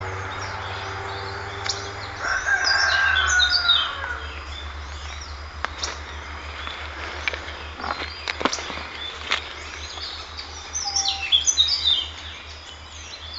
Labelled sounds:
Buff-throated Saltator (Saltator maximus)
- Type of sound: song
- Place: Bolívar, Barinas, Venezuela
- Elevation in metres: 800
- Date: 2011-03-01 11:30